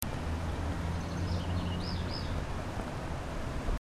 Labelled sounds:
House Wren (Troglodytes aedon)
- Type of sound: song
- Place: Urubamba, Cuzco, Peru
- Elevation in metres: 2885